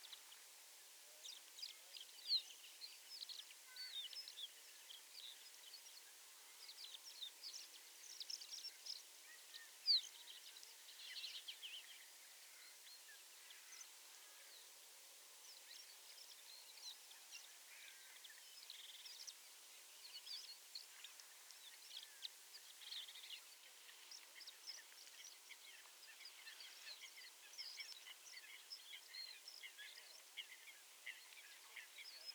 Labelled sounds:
Horned Lark (Eremophila alpestris)